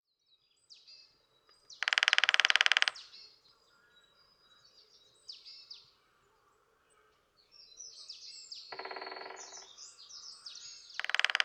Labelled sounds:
Lesser Spotted Woodpecker (Dryobates minor)
- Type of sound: drumming
- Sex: male
- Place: Hornö, Mörkö, Södermanland, Sweden
- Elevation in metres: 10
- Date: 2024-03-24 06:34
- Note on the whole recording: SNR: 67 dB(ISO/ITU) Recorded: Area and habitat: Older aspen trees grow next to a bay, in an area of open fields and woodland. Bird observations: A male Lesser Spotted Woodpecker is drumming on the branch of an old aspen tree. Weather conditions: Clear skies. Temperature: 0°C/17.8°F. Calm. Sound classification and rendering: Svensson, L., Mullarney, K. and Zetterström, D. (2009) Collins Bird Guide. HarperCollinsPublishers, London. Other discernible species: